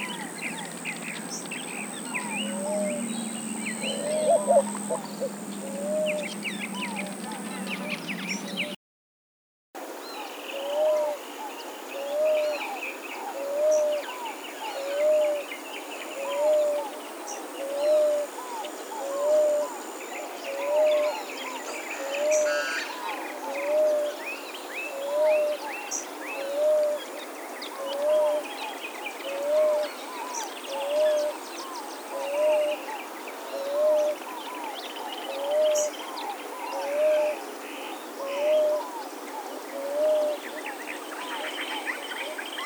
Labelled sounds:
Common Ground Dove (Columbina passerina)